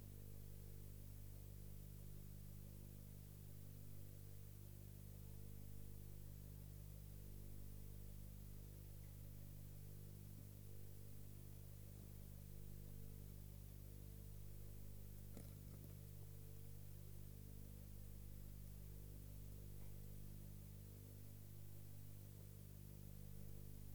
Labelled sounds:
Cyprian Plump Bush-cricket (Isophya mavromoustakisi)
- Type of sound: calling song